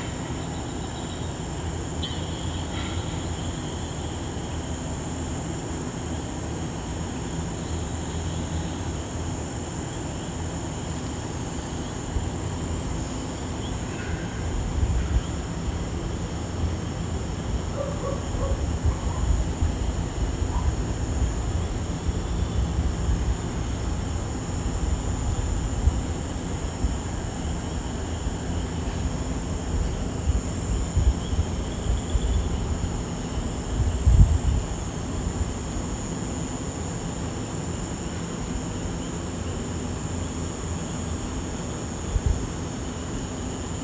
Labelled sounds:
Puerto Rican Red-eyed Frog (Eleutherodactylus antillensis)